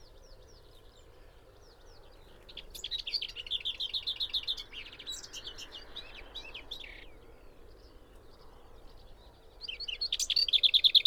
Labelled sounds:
Lesser Whitethroat (Curruca curruca)
- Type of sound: song